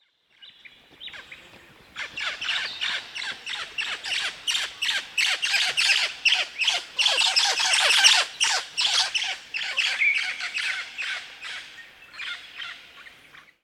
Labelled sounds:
Crimson Rosella (Platycercus elegans)
- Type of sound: flight call
- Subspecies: elegans
- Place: Dunn's Swamp, near Rylstone, NSW, Australia
- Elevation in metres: 650
- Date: 2014-11-03 04:30